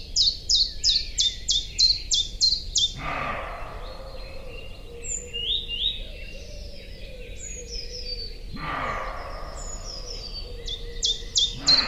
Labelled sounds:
Common Chiffchaff (Phylloscopus collybita)
- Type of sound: song